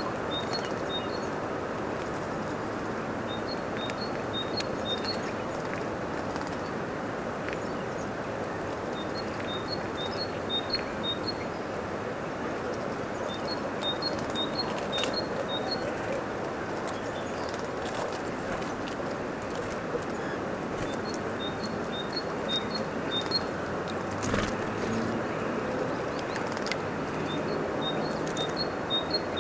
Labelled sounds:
Great Tit (Parus major)
- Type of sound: song